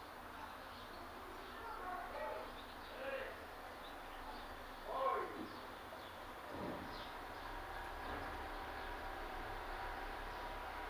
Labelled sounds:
Barn Swallow (Hirundo rustica)
- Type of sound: begging call